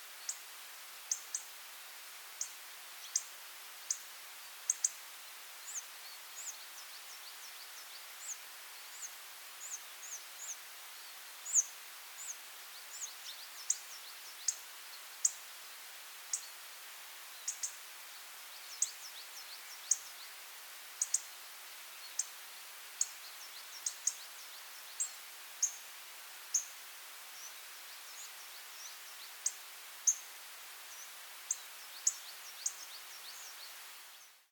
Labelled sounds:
Hawfinch (Coccothraustes coccothraustes)